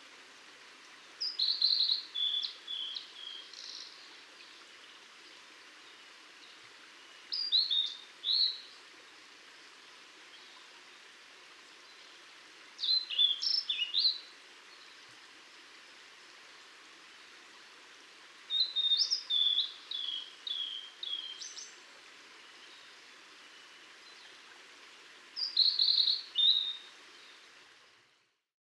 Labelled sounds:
Blue-and-white Flycatcher (Cyanoptila cyanomelana)